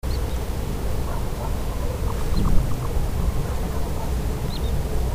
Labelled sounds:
Jack Snipe (Lymnocryptes minimus)
- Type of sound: song
- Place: Okunica, Western Pomerania, Poland
- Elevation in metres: 10
- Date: 2013-05-01 22:30